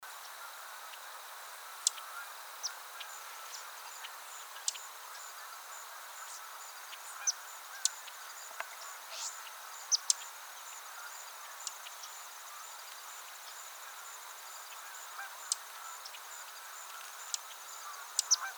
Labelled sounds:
LeConte's Sparrow (Ammospiza leconteii)
- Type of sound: call
- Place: Prairie Green, Kane County, Illinois, United States
- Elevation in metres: 220
- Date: 2016-10-10 08:35